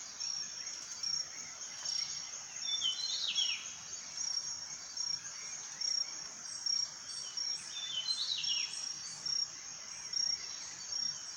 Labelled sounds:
Rufous-breasted Wren (Pheugopedius rutilus)
- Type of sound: song